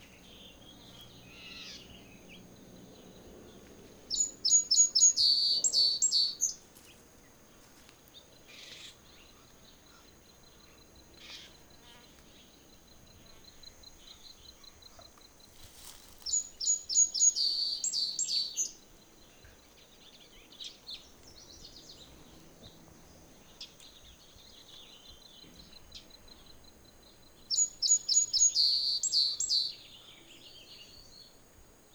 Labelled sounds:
Song Sparrow (Melospiza melodia)
- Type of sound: song